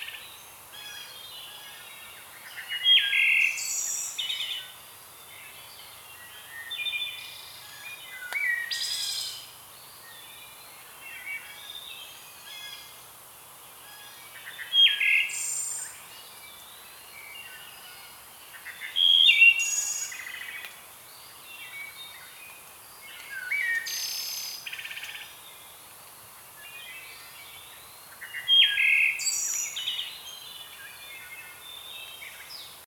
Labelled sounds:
Wood Thrush (Hylocichla mustelina)